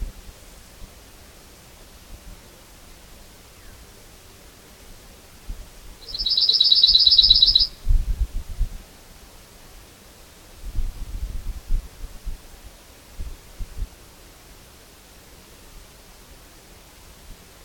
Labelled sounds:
Cirl Bunting (Emberiza cirlus)
- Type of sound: song